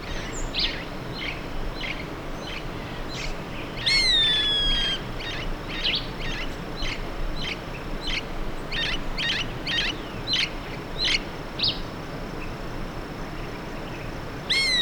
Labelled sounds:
Grey Hawk (Buteo plagiatus)
- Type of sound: call